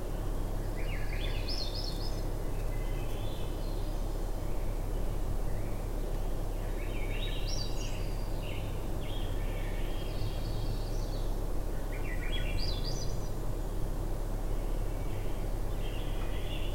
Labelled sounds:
Swainson's Thrush (Catharus ustulatus)
- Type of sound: song